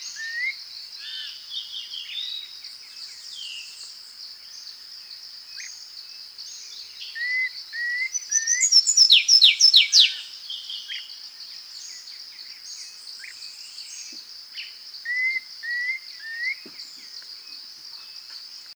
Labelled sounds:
Planalto Tyrannulet (Phyllomyias fasciatus)
- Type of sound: call